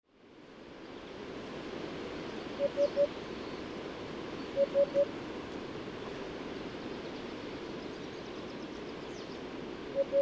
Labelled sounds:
Eurasian Hoopoe (Upupa epops)
- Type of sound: song
- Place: Biebrza NP, Poland
- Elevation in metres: 170
- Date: 2016-05-13 16:56